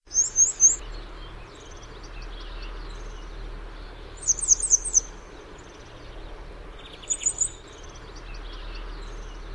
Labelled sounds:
Grey Wagtail (Motacilla cinerea)
- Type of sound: song
- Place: Corte, Corsica, France
- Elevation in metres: 550
- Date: 2011-03-31 07:00